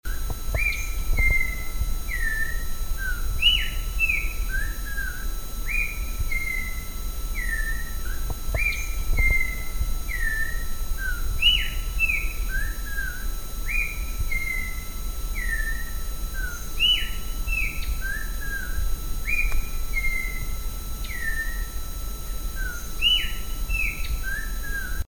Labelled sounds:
Audubon's Oriole (Icterus graduacauda)
- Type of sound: song
- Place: Above Cuernavaca, Mexico
- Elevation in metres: 2500
- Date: 2000-07-21 10:15